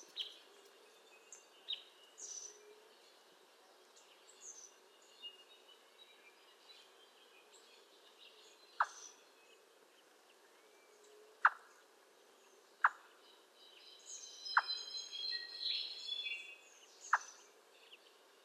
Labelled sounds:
Mountain Trogon (Trogon mexicanus)
- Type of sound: call